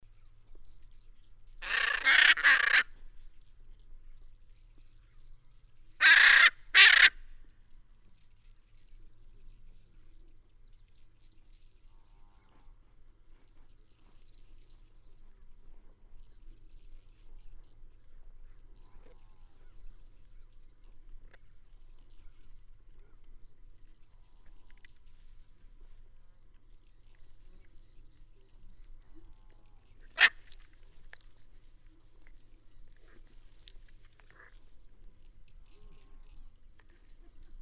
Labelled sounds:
Hyacinth Macaw (Anodorhynchus hyacinthinus)
- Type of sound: call
- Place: Aquidauana, MS. Fazenda Aguapé, Brazil
- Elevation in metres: 130
- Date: 2004-07-15 17:12
- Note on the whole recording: Pasture with scattered trees - pair in dead tree